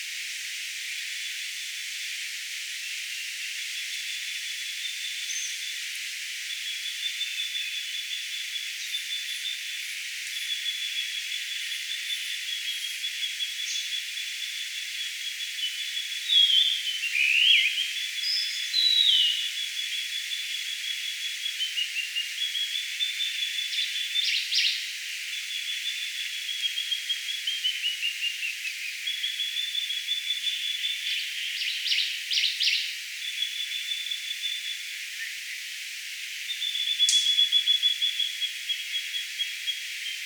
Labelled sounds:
Sharpe's Akalat (Sheppardia sharpei)
- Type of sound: song
- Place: Uzunguni camp, Mafwemiro forest southern end, Mpwapwa, Dodoma Region, Tanzania
- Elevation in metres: 1913
- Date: 2019-06-20 06:44